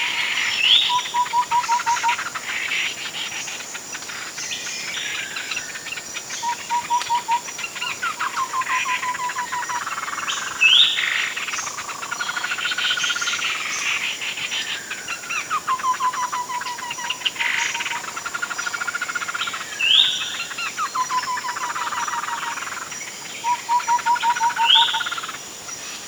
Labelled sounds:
Grey-hooded Babbler (Cyanoderma bicolor)